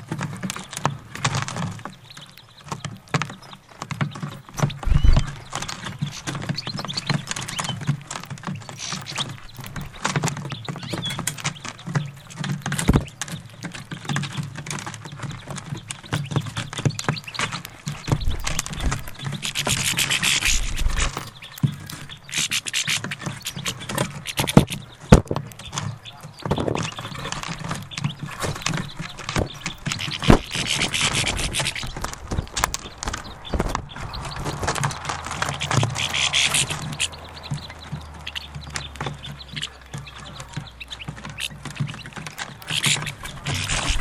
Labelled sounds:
European Goldfinch (Carduelis carduelis)